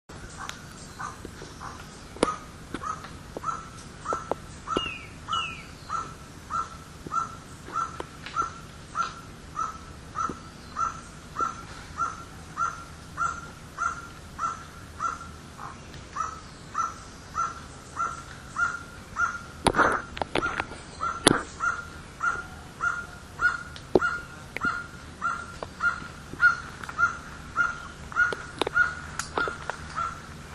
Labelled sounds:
Crimson-rumped Toucanet (Aulacorhynchus haematopygus)
- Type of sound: call
- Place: Yumbo, Valle Del Cauca, Colombia
- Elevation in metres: 1300
- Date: 2014-05-20 16:00